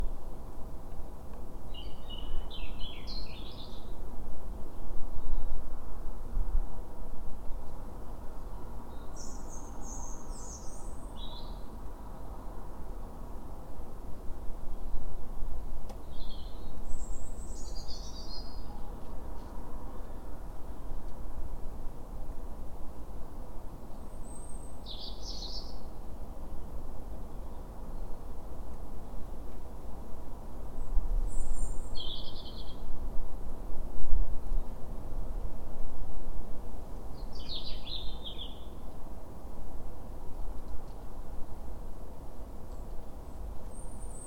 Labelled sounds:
European Robin (Erithacus rubecula)
- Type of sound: dawn song, song
- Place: Great Britain (near Dinnington), South Yorkshire, England, United Kingdom
- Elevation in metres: 110
- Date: 2021-01-17 07:00